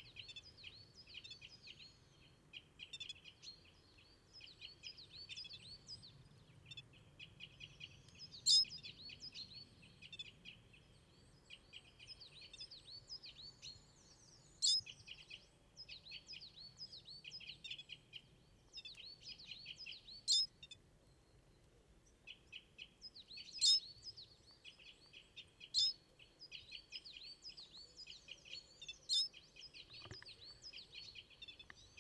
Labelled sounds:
Citril Finch (Carduelis citrinella)
- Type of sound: call